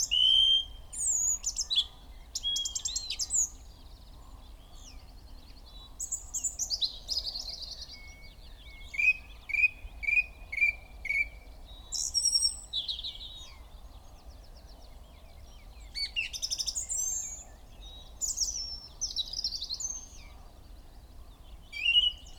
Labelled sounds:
Song Thrush (Turdus philomelos)
- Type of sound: song